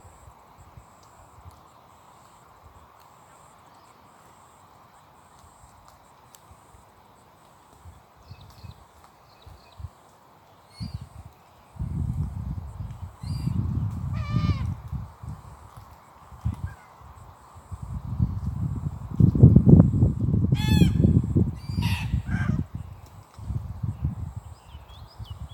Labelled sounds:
Red-tailed Black Cockatoo (Calyptorhynchus banksii)
- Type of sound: call